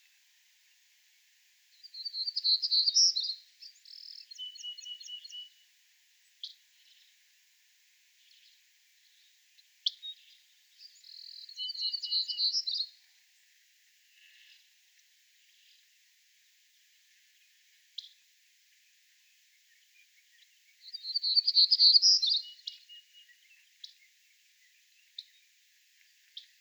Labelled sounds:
Black-throated Grey Warbler (Setophaga nigrescens)
- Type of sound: song